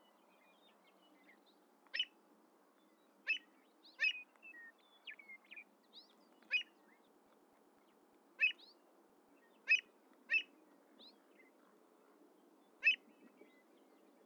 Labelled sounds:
American Avocet (Recurvirostra americana)